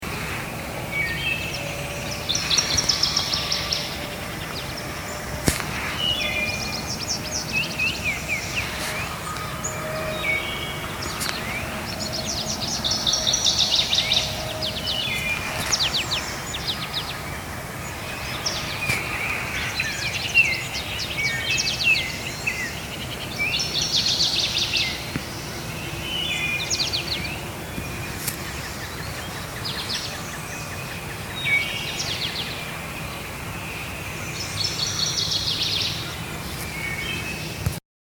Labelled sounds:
Northern Waterthrush (Parkesia noveboracensis)
- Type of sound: song
- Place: Waterloo, Waterloo Regional Municipality, Ontario, Canada
- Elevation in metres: 320
- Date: 2014-05-29 06:30
- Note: The bird was singing from the edge of a woods near a golf course. The woods is a relatively undisturbed tract, but has much disturbance surrounding it. The woods are dominated by hardwoods but also includes some conifers. The area the bird was in has many willows of various age, with a well-developed understory. The bird was relatively close and near to the ground, but it could not be spotted. The recording was not modified with filtering or shortening between intervals